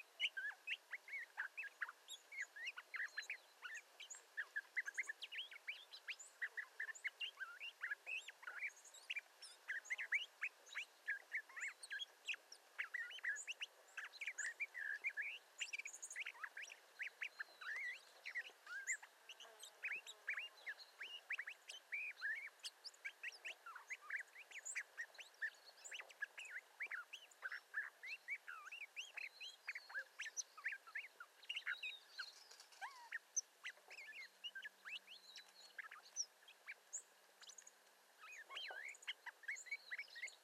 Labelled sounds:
Curve-billed Thrasher (Toxostoma curvirostre)
- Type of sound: whisper song